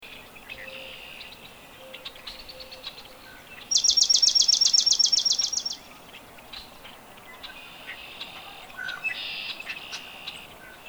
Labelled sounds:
Swamp Sparrow (Melospiza georgiana)
- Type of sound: song
- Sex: male
- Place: Beaver Brook Great Meadow, Hollis, Hillsborough County, New Hampshire, United States
- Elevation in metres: 60
- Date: 2019-04-18 07:30